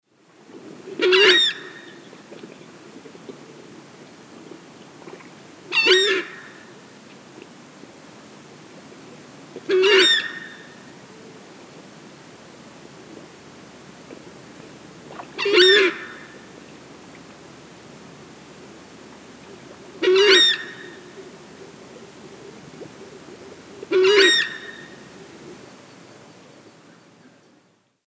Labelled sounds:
Southern Screamer (Chauna torquata)
- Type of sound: call
- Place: Parque Nacional Chaco, Chaco, Argentina